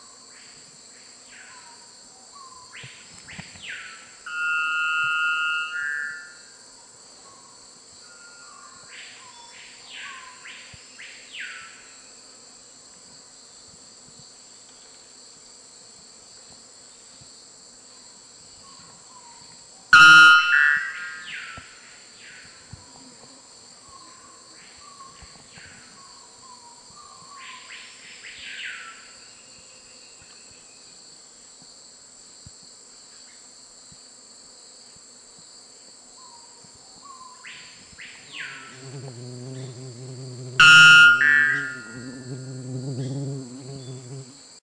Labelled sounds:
White Bellbird (Procnias albus)
- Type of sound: song